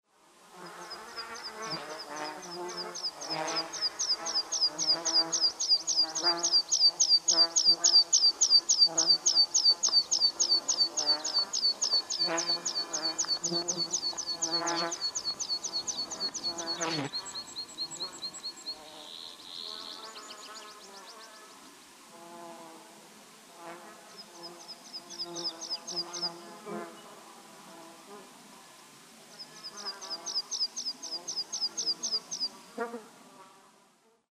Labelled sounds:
Meadow Pipit (Anthus pratensis)
- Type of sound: song
- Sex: male
- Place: Ławki Swamp, Biebrza National Park, Podlaskie Voivodeship, Poland
- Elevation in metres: 100
- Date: 2017-06-22 16:30
- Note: habitat: wetland meadow